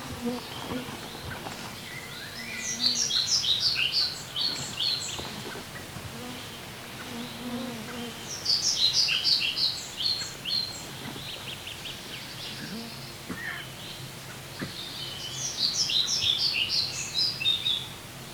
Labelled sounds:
European Pied Flycatcher (Ficedula hypoleuca)
- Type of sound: song